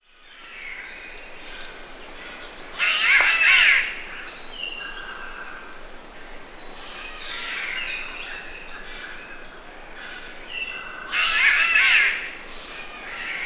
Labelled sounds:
Spotted Catbird (Ailuroedus maculosus)
- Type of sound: song
- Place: Mt. Lewis, Julatten, Queensland, Australia
- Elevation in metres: 1000
- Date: 2011-07-24 08:00